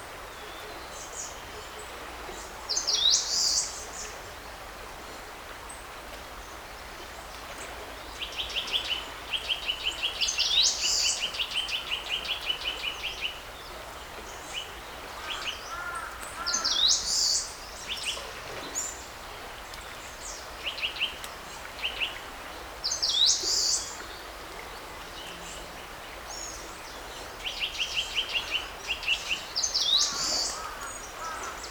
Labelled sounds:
Eastern Crowned Warbler (Phylloscopus coronatus)
- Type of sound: call